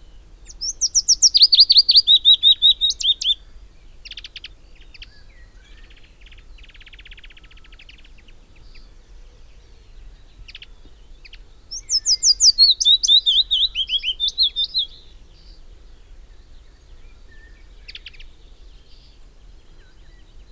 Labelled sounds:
Willow Warbler (Phylloscopus trochilus)
- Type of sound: song